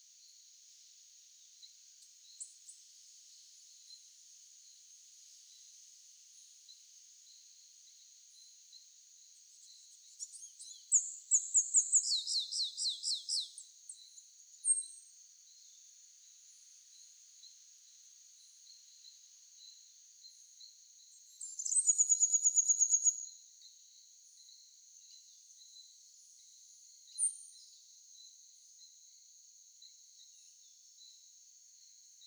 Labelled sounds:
Slate-colored Seedeater (Sporophila schistacea)